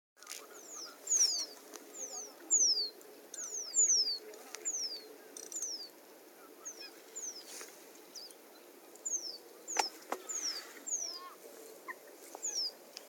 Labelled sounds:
Chinese Penduline Tit (Remiz consobrinus)
- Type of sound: call, flight call
- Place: Shahe Reservoir, Beijing, China
- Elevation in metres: 40
- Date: 2022-11-19 11:00